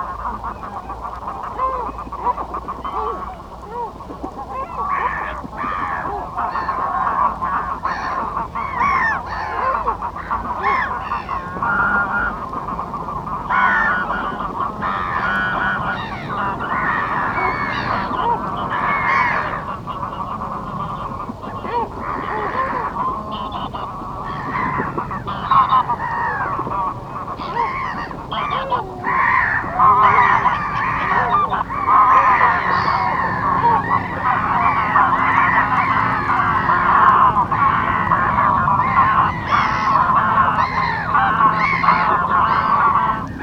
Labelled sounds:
Caspian Gull (Larus cachinnans)